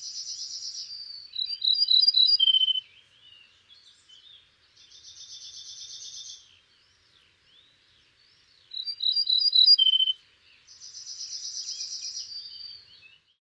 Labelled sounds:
Ortolan Bunting (Emberiza hortulana)
- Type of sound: song